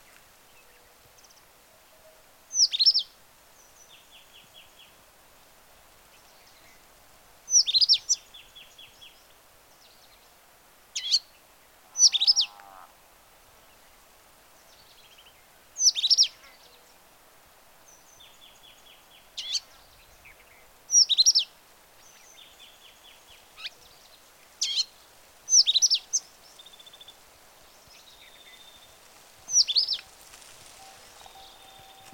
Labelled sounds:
Indian Robin (Copsychus fulicatus)